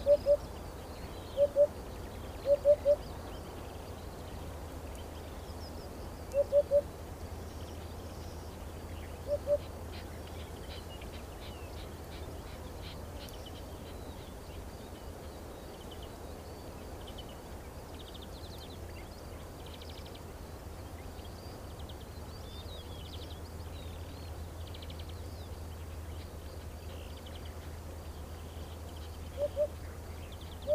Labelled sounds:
Eurasian Hoopoe (Upupa epops)
- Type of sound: song